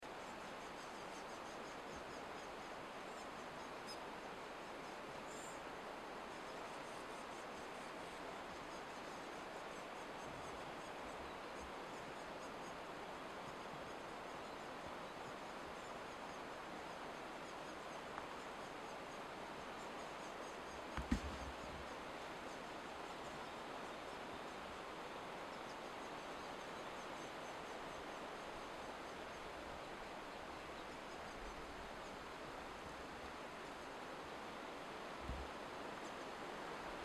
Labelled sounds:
New Zealand Fantail (Rhipidura fuliginosa)
- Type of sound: call
- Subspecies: placabilis
- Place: Auckland, Auckland, Auckland, New Zealand
- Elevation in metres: 380
- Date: 2013-11-30 11:00
- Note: Several birds calling to each other in the trees near a waterfall